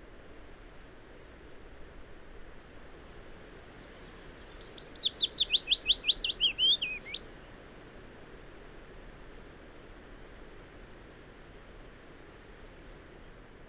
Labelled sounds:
Willow Warbler (Phylloscopus trochilus)
- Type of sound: song